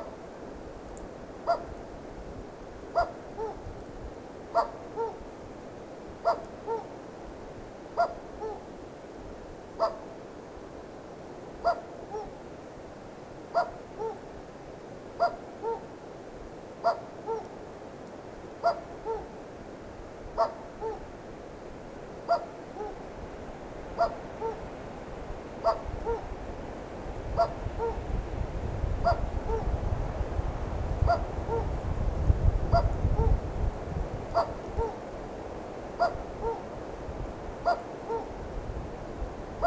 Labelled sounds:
Common Cuckoo (Cuculus canorus)
- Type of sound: song